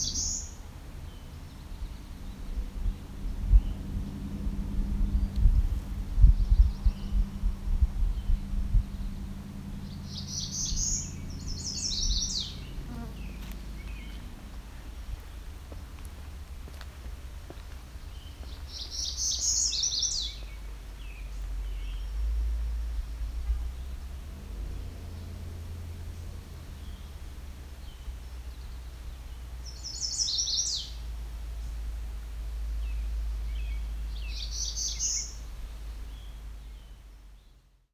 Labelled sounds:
Black-throated Blue Warbler (Setophaga caerulescens)
- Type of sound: song